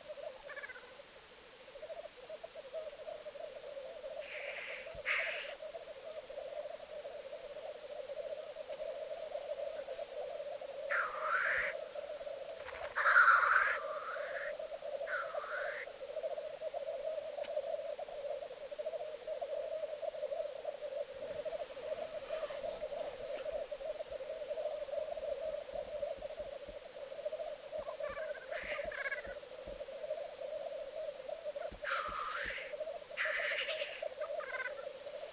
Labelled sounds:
Black Grouse (Lyrurus tetrix)
- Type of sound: lekking